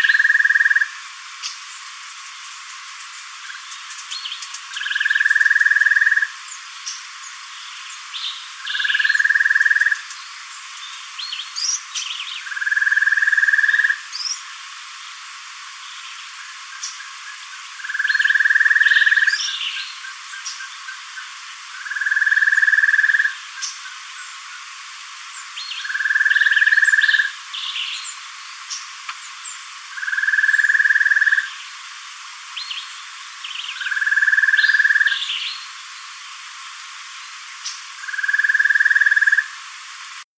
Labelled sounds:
Olive Bushshrike (Chlorophoneus olivaceus)
- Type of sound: song